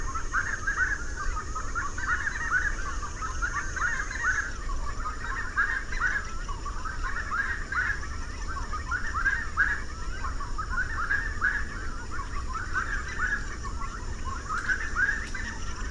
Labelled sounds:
Russet-naped Wood Rail (Aramides albiventris)
- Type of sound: song
- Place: Minatitlán, Minatitlán, Veracruz, Mexico
- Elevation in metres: 30
- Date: 2019-02-07 19:30